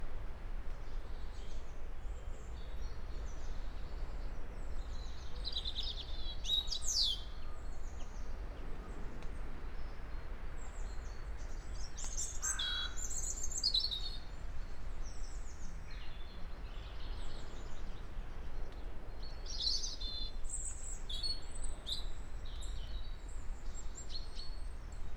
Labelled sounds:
European Robin (Erithacus rubecula)
- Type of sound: song
- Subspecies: melophilus
- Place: Suffolk Coastal District (near Dunwich), Suffolk, England, United Kingdom
- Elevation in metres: 20
- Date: 2023-02-15 07:40